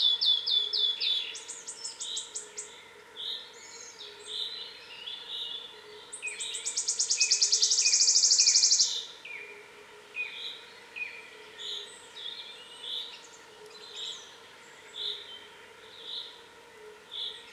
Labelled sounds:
Wood Warbler (Phylloscopus sibilatrix)
- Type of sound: song